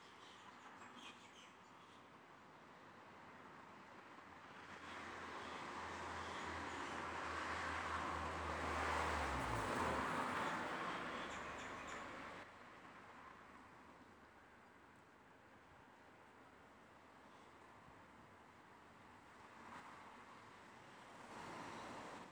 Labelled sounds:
Common Myna (Acridotheres tristis)
- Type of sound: song